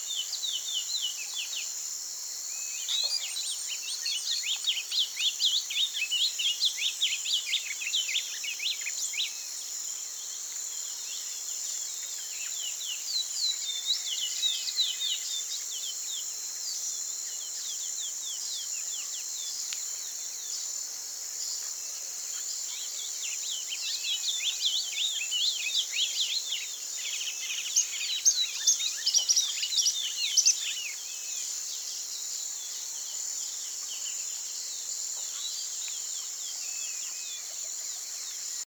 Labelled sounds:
Caqueta Seedeater (Sporophila murallae)